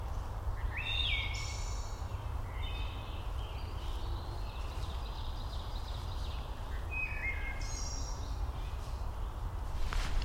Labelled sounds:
Wood Thrush (Hylocichla mustelina)
- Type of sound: song
- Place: Châteauguay, Canada
- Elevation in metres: 30
- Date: 2015-05-18 10:00